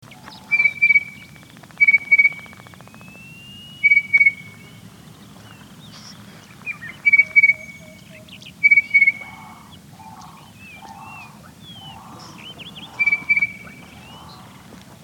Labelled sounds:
Bokmakierie (Telophorus zeylonus)
- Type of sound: song
- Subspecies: zeylonus
- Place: Benfontijn Gamereserve, Lejweleputswa, Free State, South Africa
- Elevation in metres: 1200
- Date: 2013-02-01